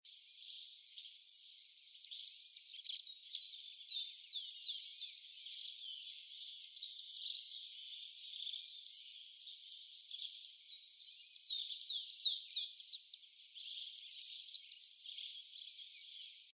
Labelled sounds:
Sick's Swift (Chaetura meridionalis)
- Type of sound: song
- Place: Parque Natural Augusto Rushi, São José dos Campos, SP, Brazil
- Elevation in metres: 750
- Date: 2010-10-03 09:00